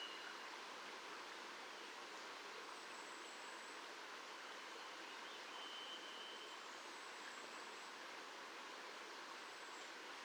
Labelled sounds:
Varied Thrush (Ixoreus naevius)
- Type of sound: song